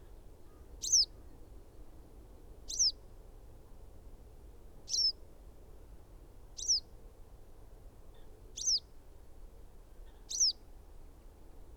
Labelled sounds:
Western Yellow Wagtail (Motacilla flava)